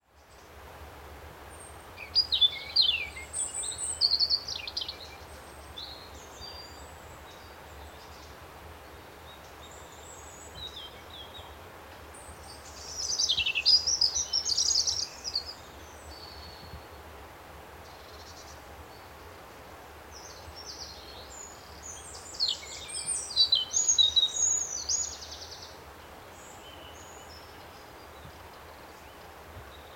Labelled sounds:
European Robin (Erithacus rubecula)
- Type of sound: song
- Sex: male
- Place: Alvega e Concavada (near Concavada), Abrantes, Santarém, Portugal
- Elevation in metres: 60
- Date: 2021-02-13 18:00